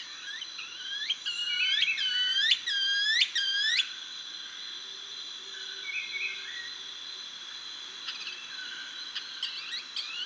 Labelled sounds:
Northern Barred Woodcreeper (Dendrocolaptes sanctithomae)
- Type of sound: song